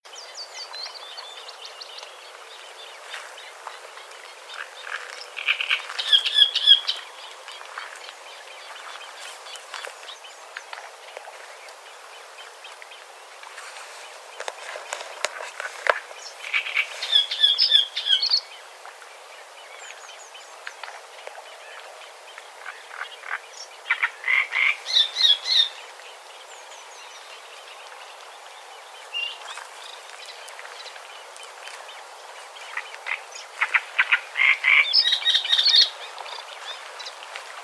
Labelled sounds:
Great Reed Warbler (Acrocephalus arundinaceus)
- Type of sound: song
- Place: Halmstad Hamnutfyllnad, Sweden
- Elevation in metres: 3
- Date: 2019-06-23 08:00